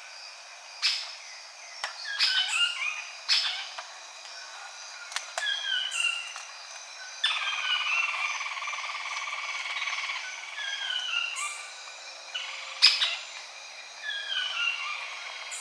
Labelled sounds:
Olive-backed Foliage-gleaner (Automolus infuscatus)
- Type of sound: song